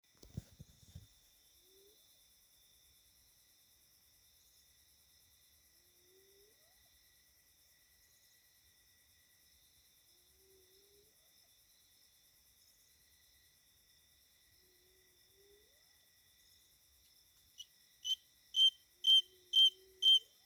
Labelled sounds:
Homoeogryllus orientalis
- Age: adult
- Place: Elephant Point Reserve, South Africa
- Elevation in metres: 340
- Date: 2022-06-22 20:00
- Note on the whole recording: First notes begin at 15 second mark. As always with this species, the wings were held in a dramatic dish-like formation during signing periods. Recorded and seen in riverine bushveld, less than 2m off the ground, and on the main trunk of a small (4m) tree